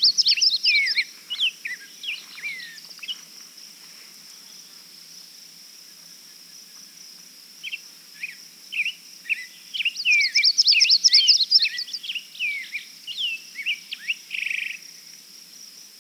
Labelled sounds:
Virginia's Warbler (Leiothlypis virginiae)
- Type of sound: song